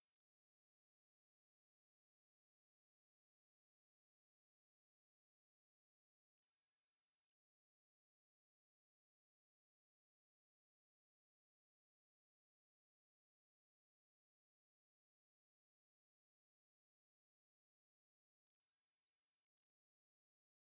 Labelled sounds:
Eurasian Pygmy Owl (Glaucidium passerinum)